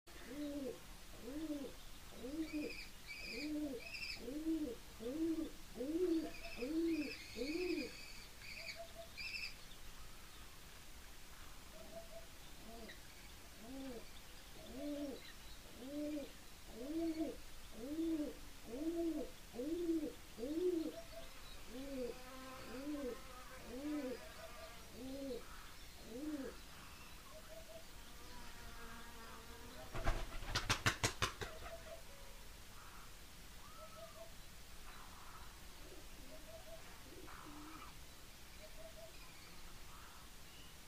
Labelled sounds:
Lesser Kestrel (Falco naumanni)
- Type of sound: call, flight call
- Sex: female, male
- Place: la lantejuela, sevilla, andalucía, Spain
- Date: 2016-03-17
- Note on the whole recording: parte 11 de 15. Grabación realizada en una sala de un cortijo semiderrumbado en la que al menos se están disputando 4 huecos donde criar. En este momento las parejas se acaban de formar y se están haciendo con los sitios de nidificación, por lo cual hay frecuentes peleas. También se escuchan ceremonias de cortejo y cópulas. Una pareja de abubillas también ronda la zona, y algunas grajillas, éstas últimas desacostumbradamente silentes. La zona de la Lantejuela cuenta con bastantes cortijos en ruinas rodeados de olivar de secano y trigales que son un importante reducto para estos falcónidos